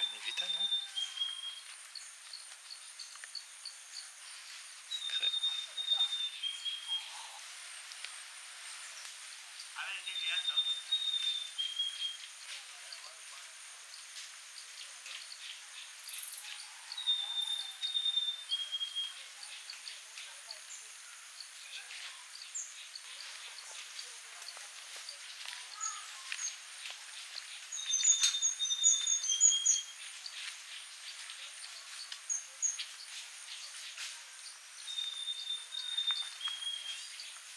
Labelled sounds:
Grey-headed Nigrita (Nigrita canicapillus)
- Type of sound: song